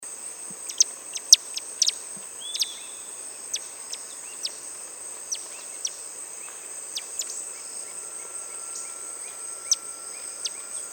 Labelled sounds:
Chapman's Swift (Chaetura chapmani)
- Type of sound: flight call
- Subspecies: chapmani
- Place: Serra dos Carajás. Road to Salobo, Brazil
- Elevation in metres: 700
- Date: 2005-10-27 16:40
- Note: open area in terra firme forest - two birds